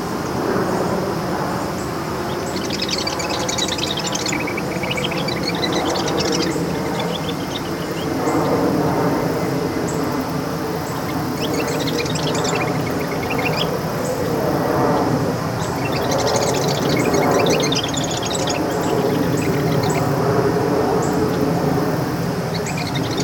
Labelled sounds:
Marsh Wren (Cistothorus palustris)
- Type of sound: song